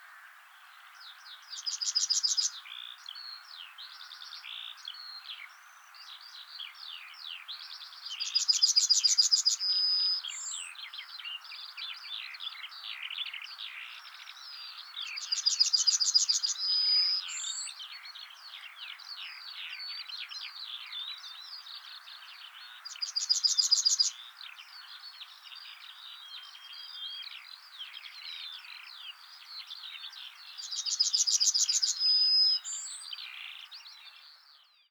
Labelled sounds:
Yellowhammer (Emberiza citrinella)
- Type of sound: song